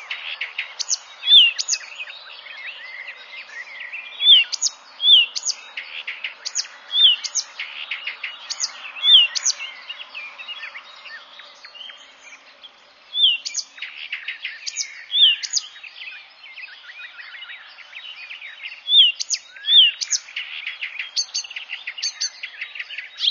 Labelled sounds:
Blyth's Reed Warbler (Acrocephalus dumetorum)